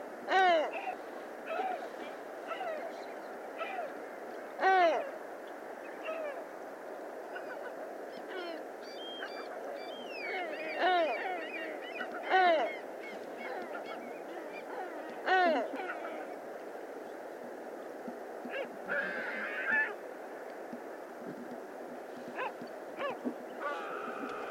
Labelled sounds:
Great Black-backed Gull (Larus marinus)
- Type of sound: alarm call
- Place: Brensholmen, Norway
- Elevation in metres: 10
- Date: 2013-07-22 23:30
- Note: Calls from pair